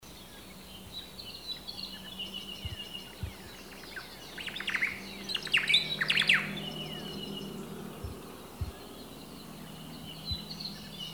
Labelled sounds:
Omao (Myadestes obscurus)
- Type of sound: song
- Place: Kilauea Lodge, Volcano NP, Hawai'i (Big Island), HA, United States
- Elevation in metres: 1150
- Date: 2007-03-24 06:20
- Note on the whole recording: Natural song from 5m up in thick Ohi'a and tree fern forest